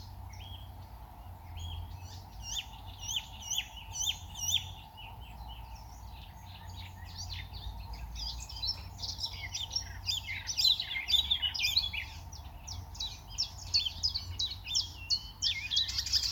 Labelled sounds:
Icterine Warbler (Hippolais icterina)
- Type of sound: song
- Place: Hagenbroek, Lier, Flanders, Belgium
- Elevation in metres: 10
- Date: 2021-05-11